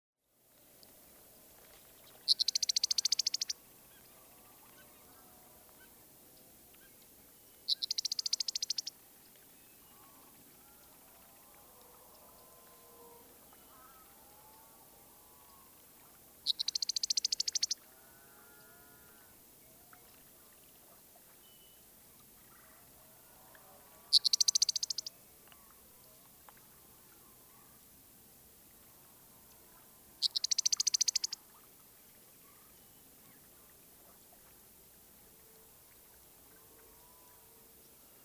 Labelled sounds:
Eastern Meadowlark (Sturnella magna)
- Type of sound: call, song
- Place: River Lakes Conservation Area near Viera, Brevard Co, Florida, United States
- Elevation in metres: 0
- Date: 2018-03-09 06:42